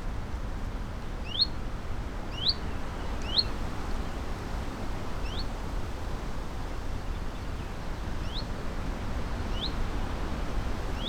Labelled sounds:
Common Chiffchaff (Phylloscopus collybita)